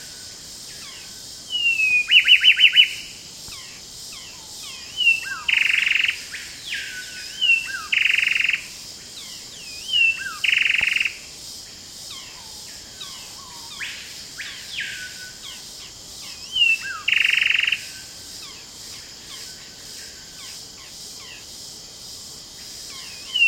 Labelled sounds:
Coraya Wren (Pheugopedius coraya)
- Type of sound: alarm call
- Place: Corredeiras do Bem Querer, Roraima, Brazil
- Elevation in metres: 80
- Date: 2013-01-18 08:00
- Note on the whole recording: A couple answering to playback of themselves